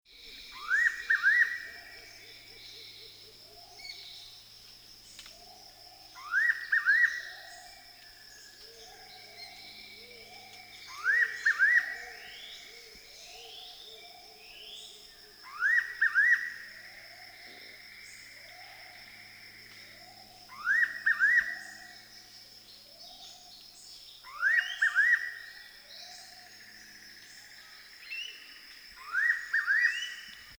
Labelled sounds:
Noisy Pitta (Pitta versicolor)
- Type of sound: call
- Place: Mary Cairncross Scenic Reserve, Maleny, Queensland, Australia
- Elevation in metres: 460
- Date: 2012-12-26 08:00
- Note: 'Walk-to-work' call. Airplane in background